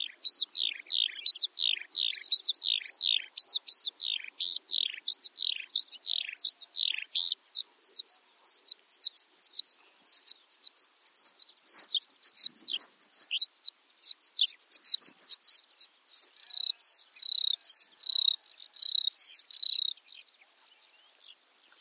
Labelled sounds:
Oriental Skylark (Alauda gulgula)
- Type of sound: song